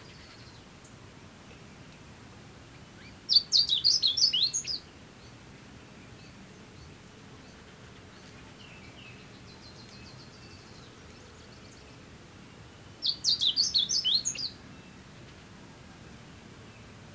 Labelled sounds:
Ecuadorian Seedeater (Amaurospiza aequatorialis)
- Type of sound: song